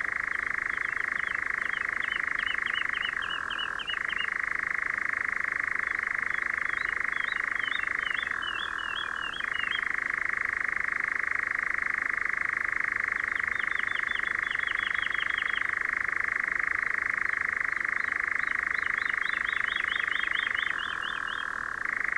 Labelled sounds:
European Nightjar (Caprimulgus europaeus)
- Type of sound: song